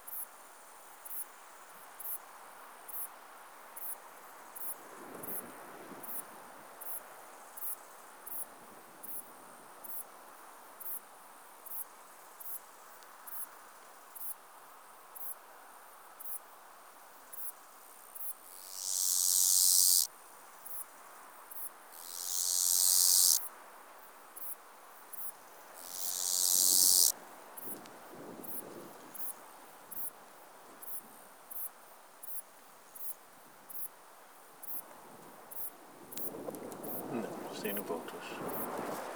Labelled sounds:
Stenobothrus nigromaculatus
- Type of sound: calling song